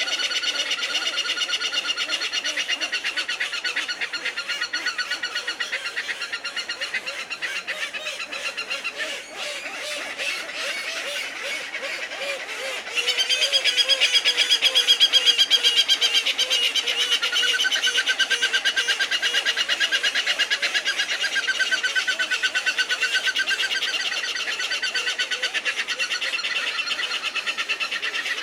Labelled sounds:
Westland Petrel (Procellaria westlandica)